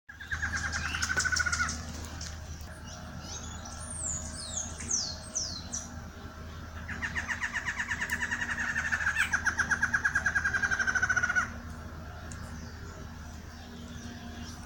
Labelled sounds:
Barred Antshrike (Thamnophilus doliatus)
- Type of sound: song
- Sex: female, male
- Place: El Valle de Antón, Coclé Province, Panama
- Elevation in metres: 600
- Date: 2020-10-02 07:41
- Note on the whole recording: Continuation of XC592201. Two pairs of Barred Antshrikes in what appeared to be a territorial encounter. The males' songs are lower than the females' songs. Shortened for length and to exclude far-away sound of a mower